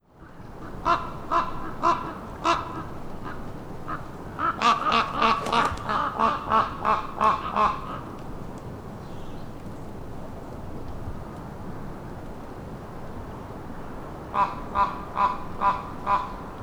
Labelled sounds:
Northern Raven (Corvus corax)
- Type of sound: call, duet
- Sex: female, male
- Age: adult
- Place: Astorga (near Villadangos del Páramo), León, Castile and León, Spain
- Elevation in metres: 900
- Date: 2024-02-10 11:58
- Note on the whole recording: A couple flies past the lagoon while I'm at the observatory in the direction of one of the known nests from previous years and I don't know the species. They land on one of the Populus sp. and then one of the birds lands on the Populus sp. in the nest. I go closer to try and record and, after a few minutes of listening to them from afar, the two birds come closer and one lands in the nest tree, always in vocal contact with the other bird further away. After about 60 seconds, the bird discovers me and, after jumping to some lower branches and continuing to be interested in me, flies off and the other one appears, both starting circular flights over me with very loud vocalisations. A few minutes later they leave the area